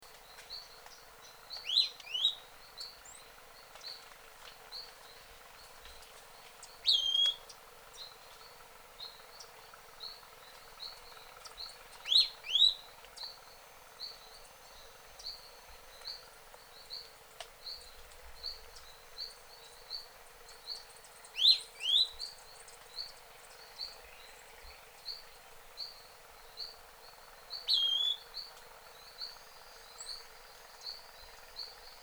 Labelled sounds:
Fuscous Flycatcher (Cnemotriccus fuscatus)
- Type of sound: song
- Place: Parque Nacional da Serra do Divisor, State of Acre, Brazil
- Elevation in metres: 450
- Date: 2019-05-12 10:00